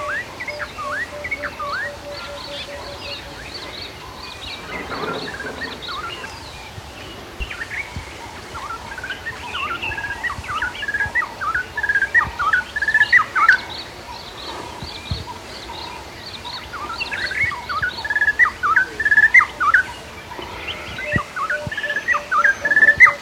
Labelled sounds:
White-browed Robin-Chat (Cossypha heuglini)
- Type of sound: song